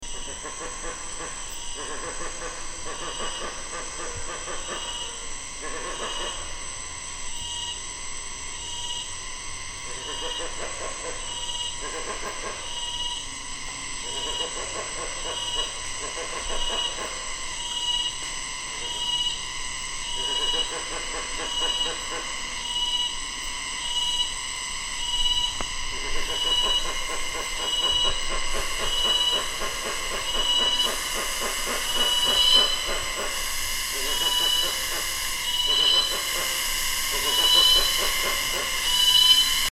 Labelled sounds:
Blyth's Hornbill (Rhyticeros plicatus)
- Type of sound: call
- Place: Nimbokrang, Papua, Indonesia
- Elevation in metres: 70
- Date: 2014-07-29 11:40